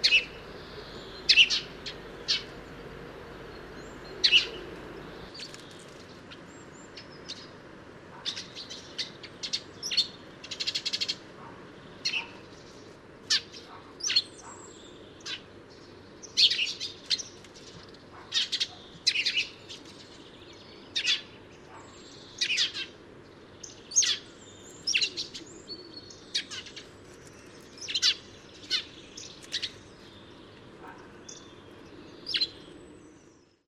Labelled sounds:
Eurasian Tree Sparrow (Passer montanus)
- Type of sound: call